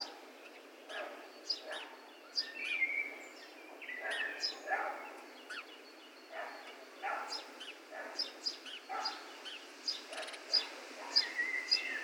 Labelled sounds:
House Sparrow (Passer domesticus)
- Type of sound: call, song
- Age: juvenile, uncertain
- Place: Bobingen / Schwettinger -in Bayern, Germany
- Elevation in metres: 516
- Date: 2021-05-16